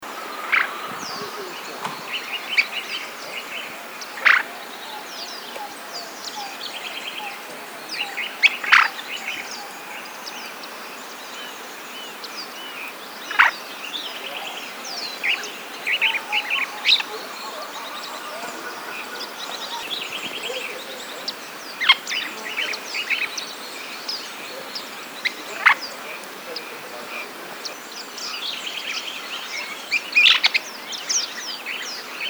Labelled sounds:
Highland Elaenia (Elaenia obscura)
- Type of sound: call, song
- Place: Serra do Brigadeiro State Park, Araponga, Minas Gerais, Brazil
- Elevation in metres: 1328
- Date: 2012-07-22 08:01